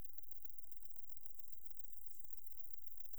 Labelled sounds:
Long-winged Conehead (Conocephalus fuscus)
- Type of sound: calling song
- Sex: male
- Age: adult
- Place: Hengelo, Station Hengelo Gezondheidspark, Netherlands
- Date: 2017-08-25 10:15